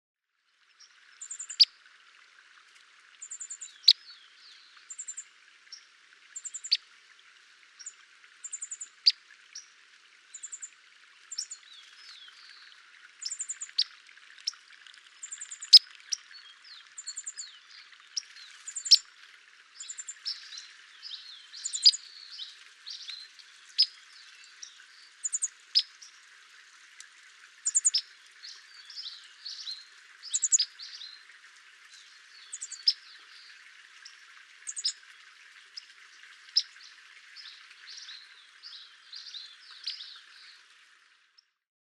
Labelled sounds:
Grey-flanked Cinclodes (Cinclodes oustaleti)
- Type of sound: Call
- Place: Farellones road, Región Metropolitana, Chile
- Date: 2018-12-09 19:00
- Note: With high-pitched juvenile calls